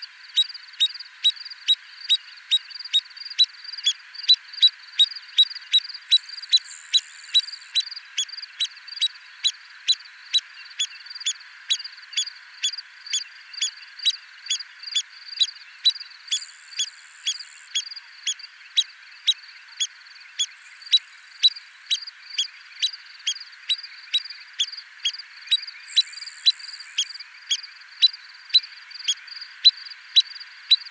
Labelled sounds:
Spotted Sandpiper (Actitis macularius)
- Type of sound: alarm call